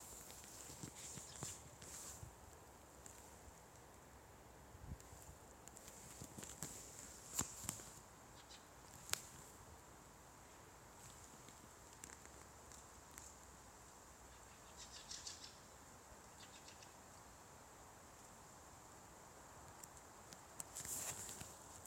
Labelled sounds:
Fieldfare (Turdus pilaris)
- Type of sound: call, flight call
- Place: Gmina Kęty (near Kęty), Oświęcim County, Lesser Poland Voivodeship, Poland
- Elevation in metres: 280
- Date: 2022-11-07 14:20
- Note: 5 migrating birds in a forest